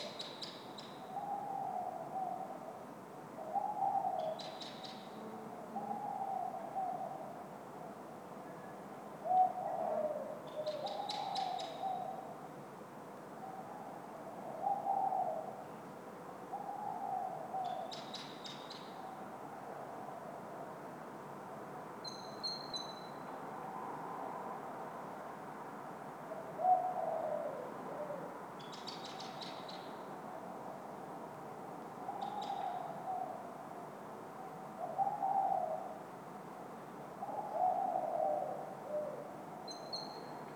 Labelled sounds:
Chinese Blackbird (Turdus mandarinus)